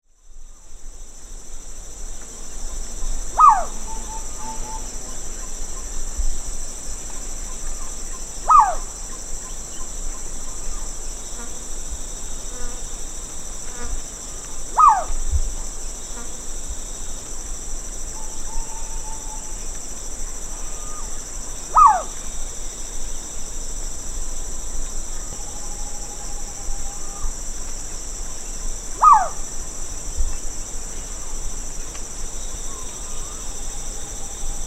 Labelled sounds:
Bornean Banded Pitta (Hydrornis schwaneri)
- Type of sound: song
- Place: SAFE project, Sabah, Borneo, Malaysia
- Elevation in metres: 400